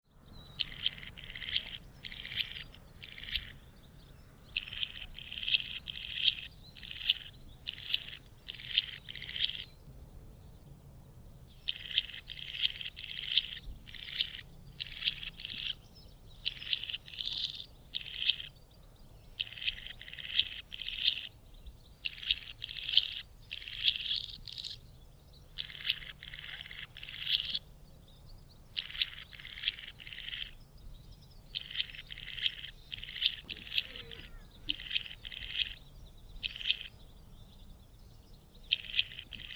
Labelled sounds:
Restless Flycatcher (Myiagra inquieta)
- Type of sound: call
- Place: Richmond, New South Wales, Australia
- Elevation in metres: 10
- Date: 2016-08-14 15:00
- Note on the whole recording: 'Scissor grinder' calls